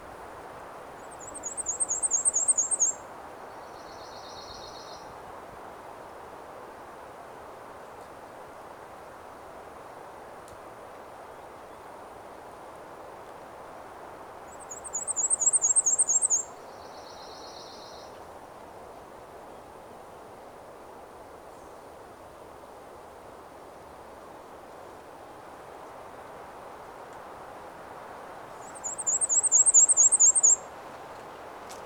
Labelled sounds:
Black-and-white Warbler (Mniotilta varia)
- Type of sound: song